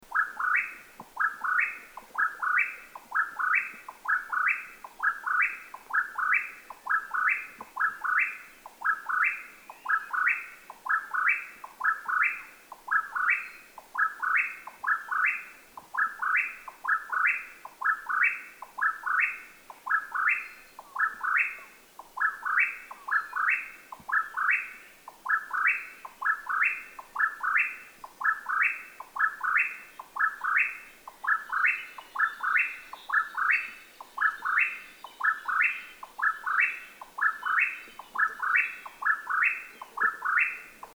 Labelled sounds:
Mexican Whip-poor-will (Antrostomus arizonae)
- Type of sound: song
- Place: west of San Cristóbal de las Casas, Chiapas, Mexico
- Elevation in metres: 2600
- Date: 2015-03-18 18:15